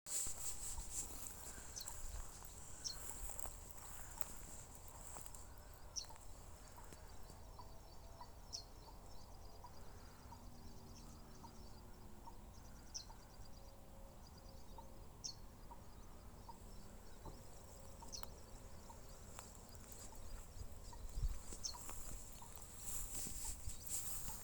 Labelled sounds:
Graceful Prinia (Prinia gracilis)
- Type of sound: call
- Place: Ezor Akko (near Ein HaMifratz), Akko, North District, Israel
- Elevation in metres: 0
- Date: 2024-01-20 09:30
- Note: One call every 2-3 secods. Calls came from bushy and marshy area